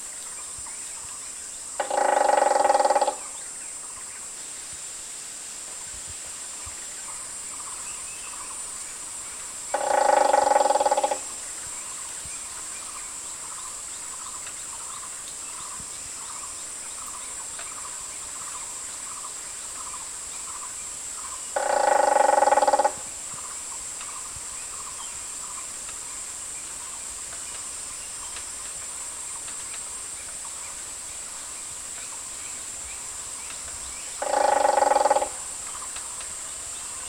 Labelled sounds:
Bamboo Woodpecker (Gecinulus viridis)
- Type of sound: drumming
- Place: Kaeng Krachan National Park, Km 30-32 past Panoenthung Campsite, Phetchaburi, Thailand
- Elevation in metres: 950
- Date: 2014-03-13 14:00
- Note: In bamboo grove next to road